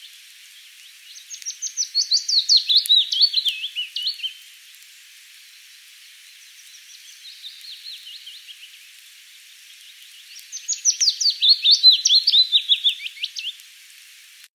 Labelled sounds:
Willow Warbler (Phylloscopus trochilus)
- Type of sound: song
- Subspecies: trochilus
- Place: Ballochbuie, Aberdeenshire, Scotland, United Kingdom
- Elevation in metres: 340
- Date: 2019-04-27 12:00